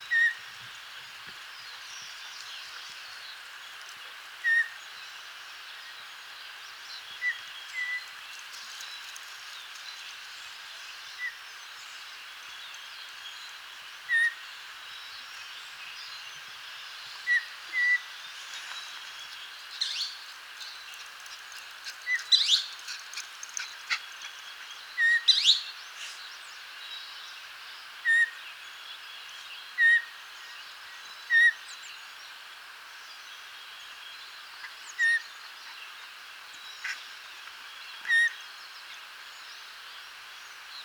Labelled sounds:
Audubon's Oriole (Icterus graduacauda)
- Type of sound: call
- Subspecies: dickeyae
- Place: San Juan Bautista Guelache, San Juan Bautista Guelache, Oaxaca, Mexico
- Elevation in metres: 2000
- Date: 2022-06-04 08:06